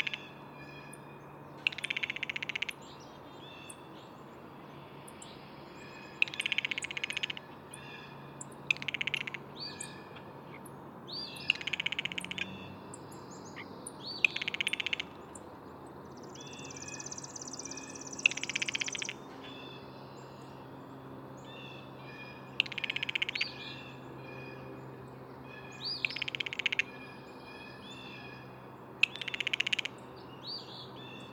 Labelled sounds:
Blue Jay (Cyanocitta cristata)
- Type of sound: call